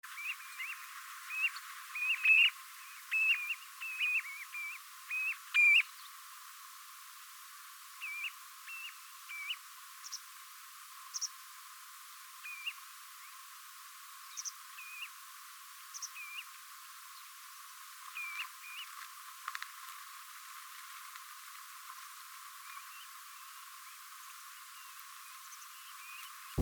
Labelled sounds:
Common Ringed Plover (Charadrius hiaticula)
- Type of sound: flight call
- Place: Novocheboksarsk, gorod Novocheboksarsk, Chuvashia, Russian Federation
- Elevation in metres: 80
- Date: 2014-09-02 08:30